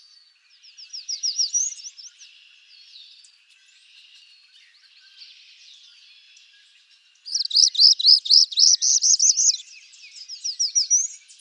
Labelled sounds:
American Redstart (Setophaga ruticilla)
- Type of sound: song